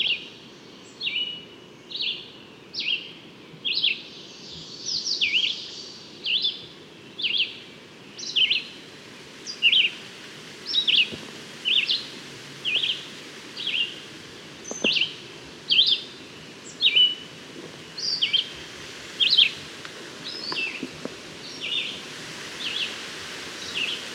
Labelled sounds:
Red-eyed Vireo (Vireo olivaceus)